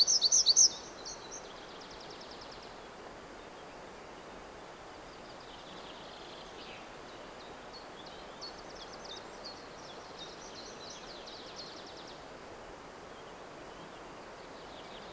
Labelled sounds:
Tree Pipit (Anthus trivialis)
- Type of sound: song